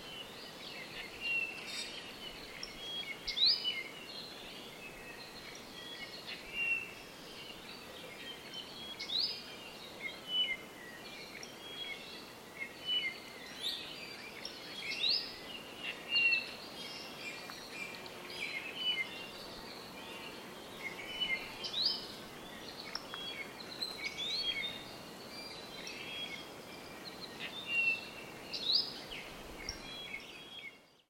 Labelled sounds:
Hawaii Creeper (Loxops mana)